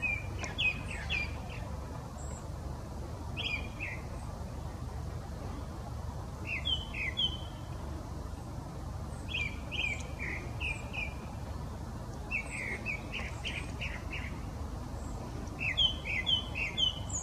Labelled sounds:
Grey-backed Thrush (Turdus hortulorum)
- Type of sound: call